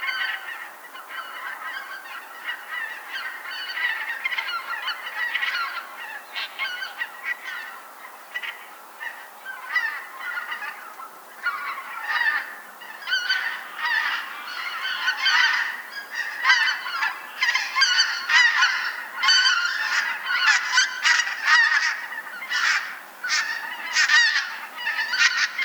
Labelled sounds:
Greater White-fronted Goose (Anser albifrons)